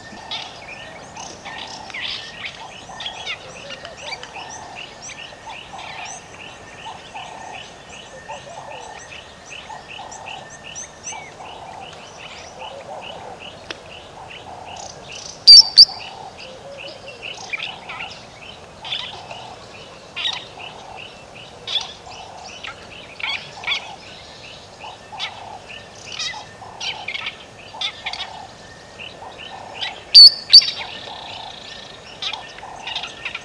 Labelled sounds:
Three-banded Plover (Charadrius tricollaris)
- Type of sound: call